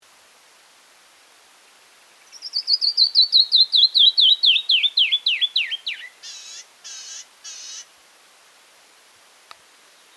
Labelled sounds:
Canyon Wren (Catherpes mexicanus)
- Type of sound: song
- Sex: male
- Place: Desatoya Range, Churchill County, Nevada, United States
- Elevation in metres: 2000
- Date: 2017-07-04 07:30
- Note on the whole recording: Typical song from about 25ft away on a cliff face within pinyon-juniper forest